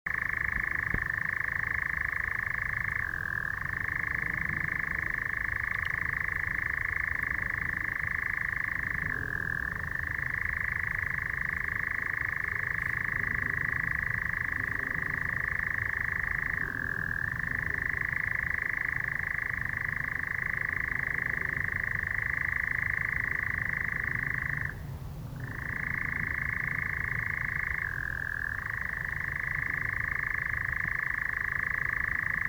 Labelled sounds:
European Nightjar (Caprimulgus europaeus)
- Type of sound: song
- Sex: male
- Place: Viernheimer Heide, Lampertheim, Hessen, Germany
- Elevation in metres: 100
- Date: 2016-05-07 21:30